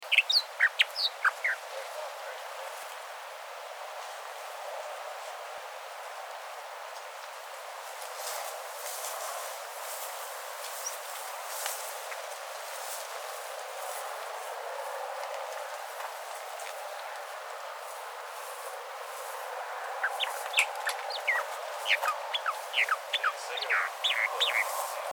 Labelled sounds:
Bahama Mockingbird (Mimus gundlachii)
- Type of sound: song
- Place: Cayo Guillermo, Ciego de Avila, Cuba
- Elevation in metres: 5
- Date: 2011-02-16 16:15
- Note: Sotto voce song